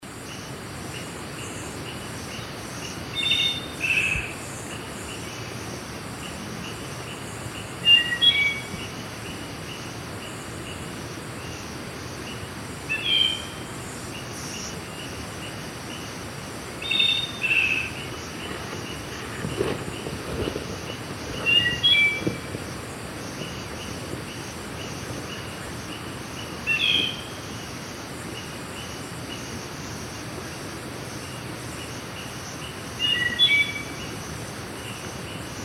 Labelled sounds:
Speckled Nightingale-Thrush (Catharus maculatus)
- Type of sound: song
- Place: Jujuy: PN Calilegua, Argentina
- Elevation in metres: 1500
- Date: 2000-01-29 20:10
- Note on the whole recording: Tape ref. A 141-157